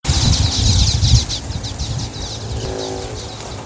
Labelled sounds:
Common Waxbill (Estrilda astrild)
- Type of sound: flight call
- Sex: female, male
- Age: adult, juvenile
- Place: Piracanjuba, Goiás, Brazil
- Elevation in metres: 600
- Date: 2017-08-09 08:30